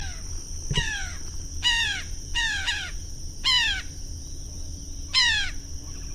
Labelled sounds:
Brown Jay (Psilorhinus morio)
- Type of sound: song
- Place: Minatitlán, Minatitlán, Veracruz, Mexico
- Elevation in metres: 0
- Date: 2015-07-02 07:00
- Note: wiltronics, adult bird